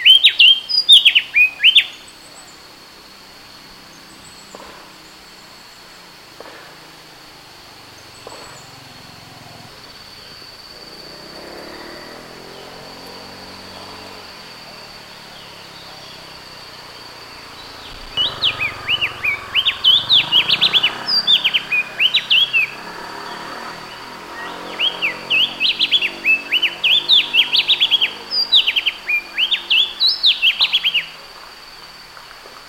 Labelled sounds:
Crested White-eye (Heleia dohertyi)